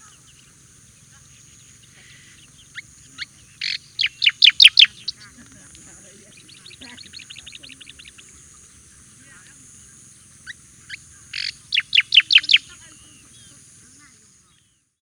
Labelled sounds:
Striated Grassbird (Megalurus palustris)
- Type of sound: song